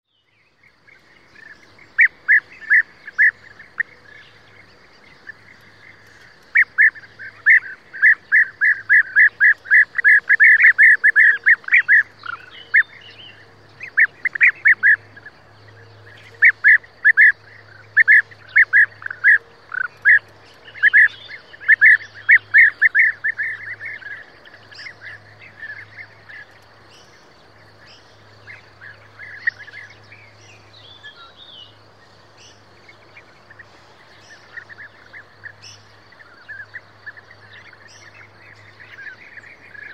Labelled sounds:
European Bee-eater (Merops apiaster)
- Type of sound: call
- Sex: female, male
- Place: Albertirsa, Ceglédi, Pest County, Hungary
- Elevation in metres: 150
- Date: 2015-05-21 09:00
- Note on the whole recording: Calls of birds at a breeding colony sitting on a branch. Courtship behavior observed. Recording Equipment: Telinga Pro 7 Dat Mic, sound devices 702